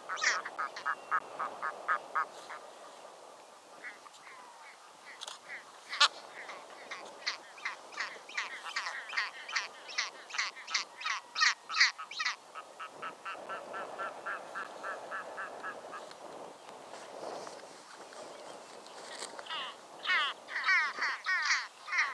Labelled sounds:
Great Skua (Stercorarius skua)
- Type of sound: call